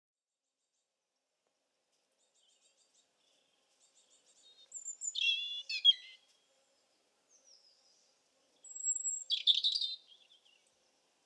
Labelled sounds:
European Robin (Erithacus rubecula)
- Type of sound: song
- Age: adult
- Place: Priorat (near Ulldemolins), Tarragona, Catalonia, Spain
- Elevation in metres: 550
- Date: 2024-03-16 11:17